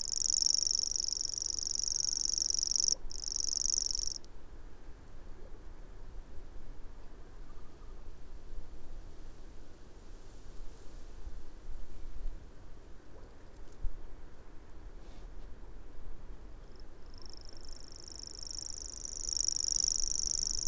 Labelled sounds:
Common Grasshopper Warbler (Locustella naevia)
- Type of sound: song